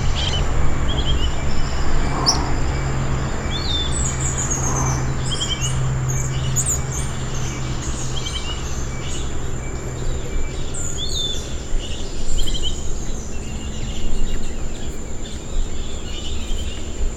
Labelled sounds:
Scaly-breasted Hummingbird (Phaeochroa cuvierii)
- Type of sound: song